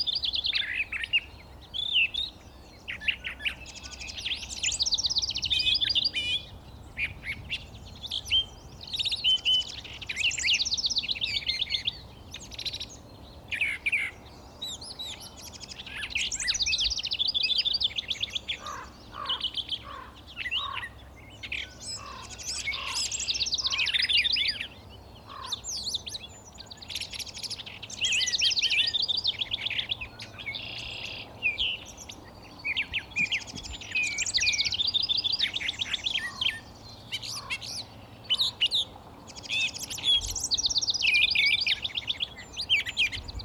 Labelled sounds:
Brown Thrasher (Toxostoma rufum)
- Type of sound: song